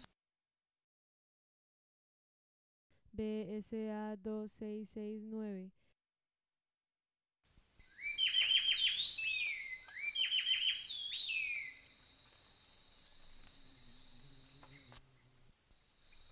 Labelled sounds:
White-breasted Wood Wren (Henicorhina leucosticta)
- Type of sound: song